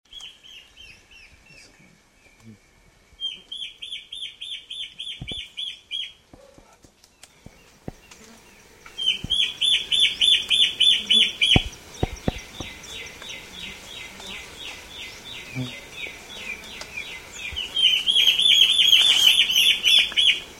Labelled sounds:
Slender Antbird (Rhopornis ardesiacus)
- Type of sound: song
- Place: Boa Nova, BA - dry forest, Brazil
- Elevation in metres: 650
- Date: 2014-01-16 09:00